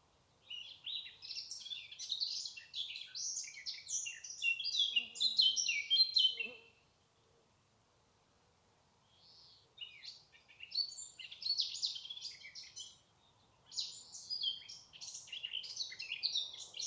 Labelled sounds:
Eurasian Blackcap (Sylvia atricapilla)
- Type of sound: song